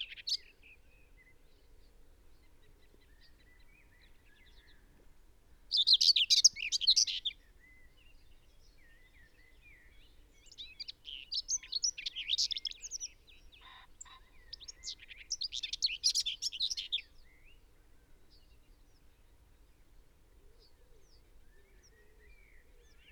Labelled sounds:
Common Whitethroat (Curruca communis)
- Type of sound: song